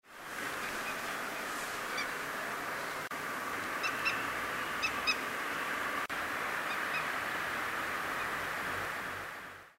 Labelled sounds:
Common Moorhen (Gallinula chloropus)
- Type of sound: flight call
- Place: Zuidoost Singelsgracht e.o., Den Haag, ZH, Netherlands
- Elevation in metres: 1
- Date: 2011-04-23 00:28
- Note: Flying by night over the city. It was a bit of a mystery to me until I found XC32148. [52.079, 4.325]